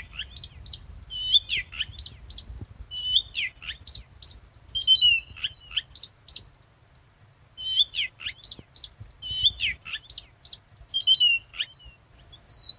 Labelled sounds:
Blyth's Reed Warbler (Acrocephalus dumetorum)